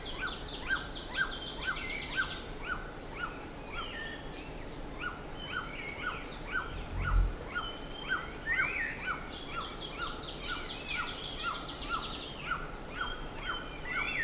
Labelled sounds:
Andean Guan (Penelope montagnii)
- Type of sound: call